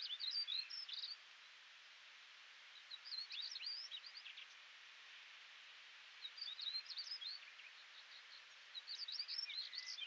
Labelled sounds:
European Stonechat (Saxicola rubicola)
- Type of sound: song